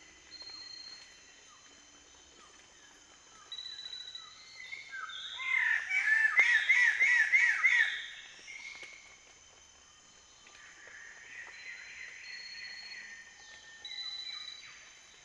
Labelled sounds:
Standardwing (Semioptera wallacii)
- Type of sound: song